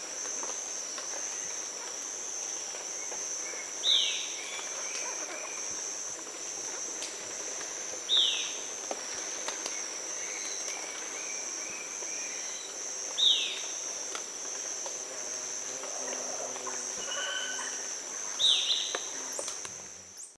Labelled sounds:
Euler's Flycatcher (Lathrotriccus euleri)
- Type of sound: song